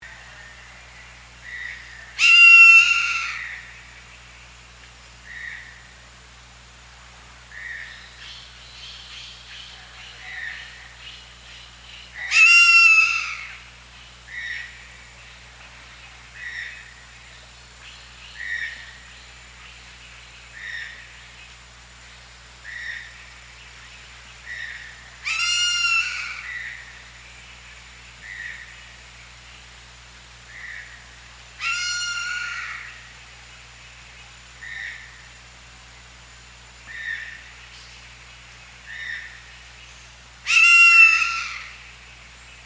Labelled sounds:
Black Caracara (Daptrius ater)
- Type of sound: call
- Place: Cristalino Jungle Lodge, Alta Floresta, Mato Grosso, Brazil
- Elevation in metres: 260
- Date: 2018-09-13 16:00
- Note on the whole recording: About 100ft away at the top of a large emergent tree near edge of river